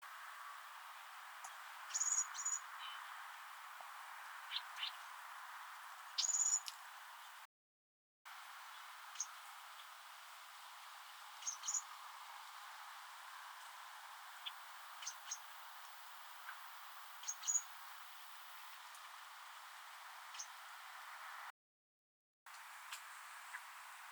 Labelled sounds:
Fieldfare (Turdus pilaris)
- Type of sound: call
- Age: juvenile
- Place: Mława (near Mlawa), Mława County, Masovian Voivodeship, Poland
- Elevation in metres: 140
- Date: 2013-08-07 15:30
- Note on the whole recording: At the beginning of the recording, there are fragments of silent calls. Habitat: garden. Two birds - juvenile inside the bush cherries. Recorded at the distance 3-4 m (Olympus LS-3). Recording filtered